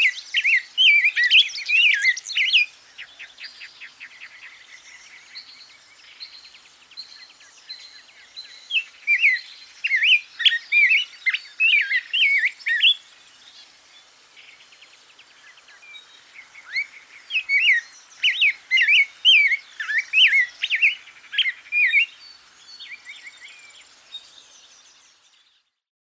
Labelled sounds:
Rose-breasted Grosbeak (Pheucticus ludovicianus)